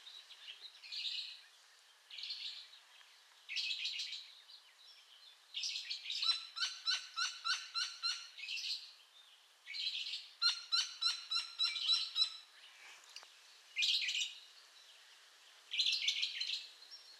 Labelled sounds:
Crissal Thrasher (Toxostoma crissale)
- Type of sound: call